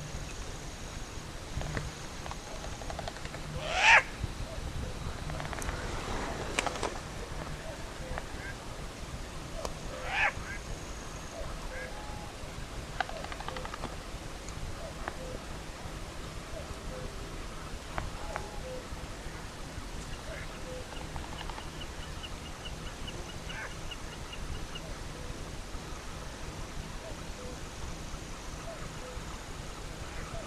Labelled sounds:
Short-eared Owl (Asio flammeus)